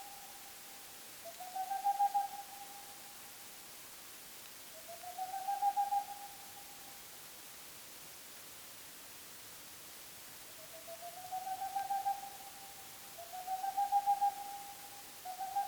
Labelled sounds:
Boreal Owl (Aegolius funereus)